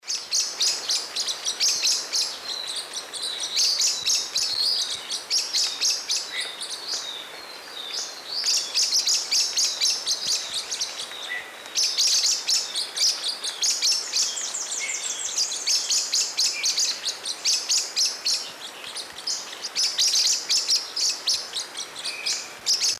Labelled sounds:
Cobalt-rumped Parrotlet (Forpus xanthopterygius)
- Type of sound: call
- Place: Ubatuba, SP. Corcovado, Brazil
- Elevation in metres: 20
- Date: 1995-07-02 07:00